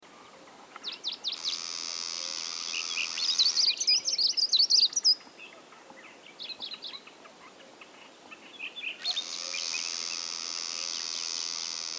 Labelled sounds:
Chinese Bush Warbler (Locustella tacsanowskia)
- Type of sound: song
- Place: Mungunmorit, Töv (not exact location), Mongolia
- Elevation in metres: 1600
- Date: 2017-06-08 04:54